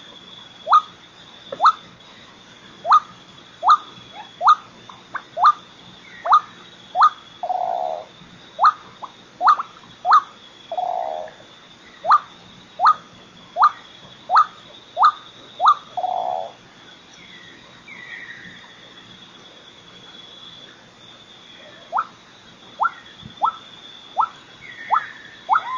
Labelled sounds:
Pauraque (Nyctidromus albicollis)
- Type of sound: calls? song?